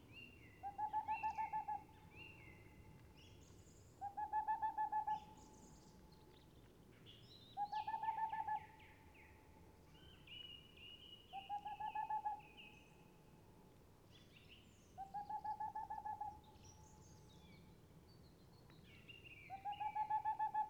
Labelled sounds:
Boreal Owl (Aegolius funereus)
- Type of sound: song